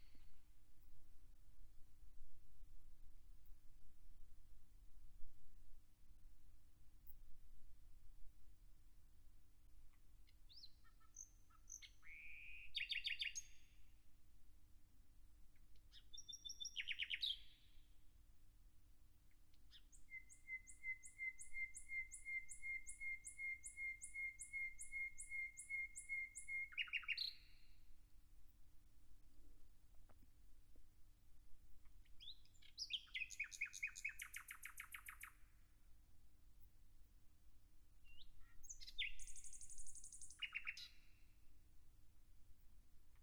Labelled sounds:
Common Nightingale (Luscinia megarhynchos)
- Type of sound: song